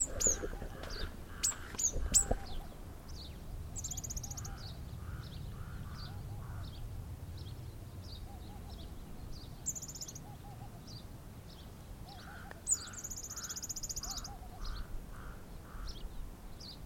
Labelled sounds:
Arabian Babbler (Argya squamiceps)
- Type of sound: alarm call, call
- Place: near Al Dhaid, UAE, United Arab Emirates
- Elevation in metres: 220
- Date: 2015-03-15 11:30
- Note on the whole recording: 7 birds in isolated Acacia trees in camel pens in wadi on edge of sandy desert. Calls given in response to recorder's approach and to pishing